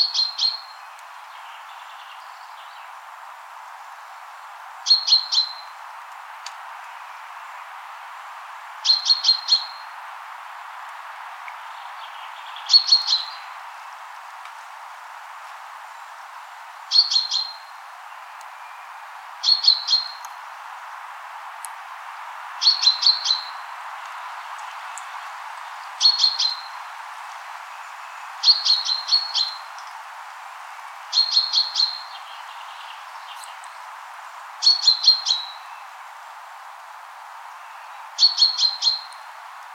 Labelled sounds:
Common Chaffinch (Fringilla coelebs)